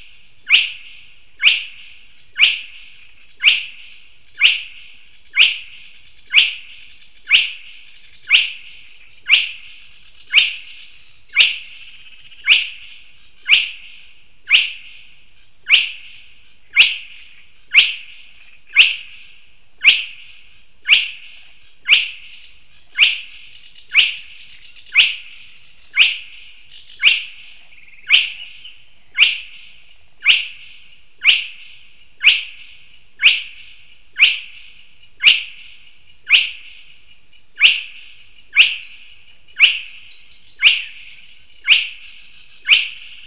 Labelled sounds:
Spotted Crake (Porzana porzana)
- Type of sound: song